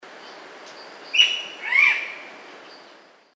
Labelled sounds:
Squirrel Cuckoo (Piaya cayana)
- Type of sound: call
- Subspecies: macroura
- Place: Reserva Natural da Vale - Linhares, Espirito Santo, Brazil
- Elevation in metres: 40
- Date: 2004-03-13 09:38